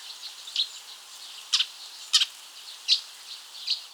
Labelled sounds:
Eurasian Tree Sparrow (Passer montanus)
- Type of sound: flight call
- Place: Aljarafe (near Aznalcázar), Sevilla, Andalucía, Spain
- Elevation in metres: 30
- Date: 2018-05-27 11:00